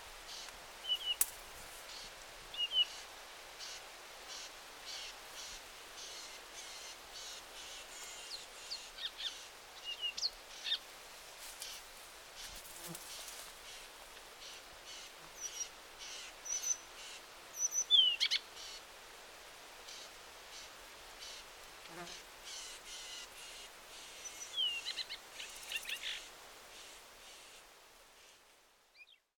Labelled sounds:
Blyth's Reed Warbler (Acrocephalus dumetorum)